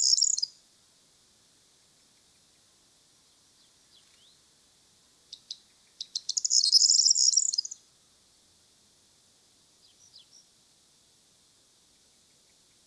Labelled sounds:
Corn Bunting (Emberiza calandra)
- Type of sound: song